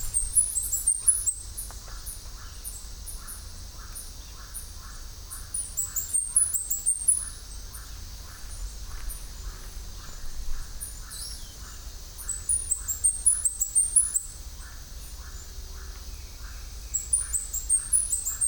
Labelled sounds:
Orange-billed Sparrow (Arremon aurantiirostris)